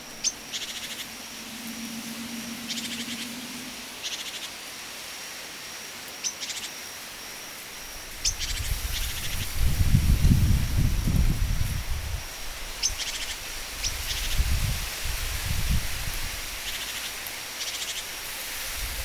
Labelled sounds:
Great Tit (Parus major)
- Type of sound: song